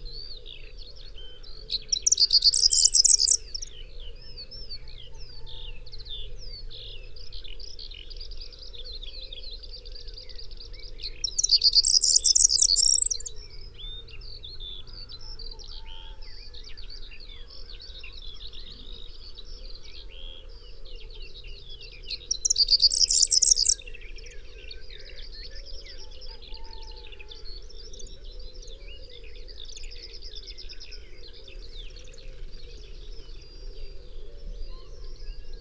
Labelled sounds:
Corn Bunting (Emberiza calandra)
- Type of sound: song